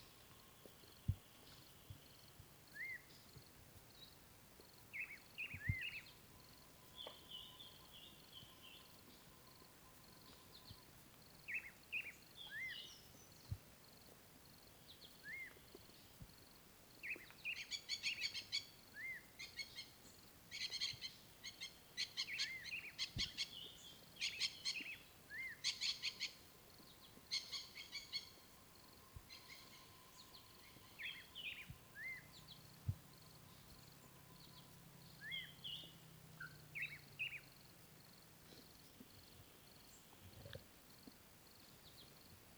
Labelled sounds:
Large-headed Flatbill (Ramphotrigon megacephalum)
- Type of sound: song